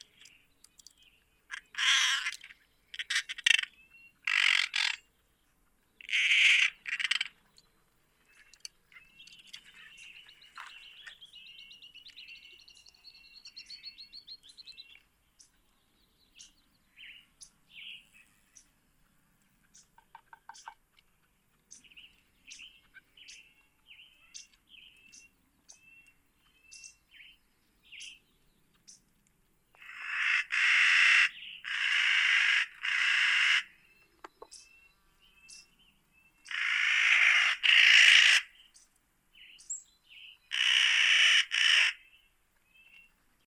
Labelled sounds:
Clark's Nutcracker (Nucifraga columbiana)
- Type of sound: call